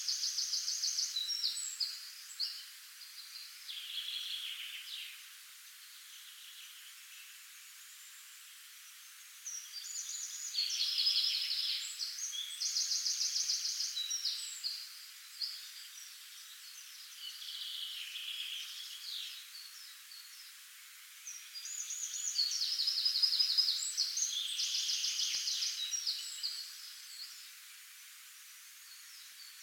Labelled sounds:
Eurasian Wren (Troglodytes troglodytes)
- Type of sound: song